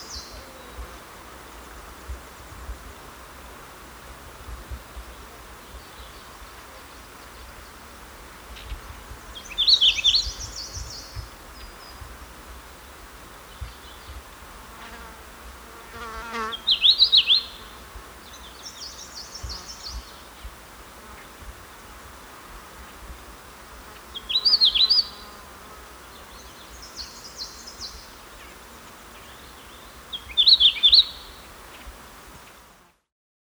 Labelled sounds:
Whistler's Warbler (Phylloscopus whistleri)
- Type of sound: song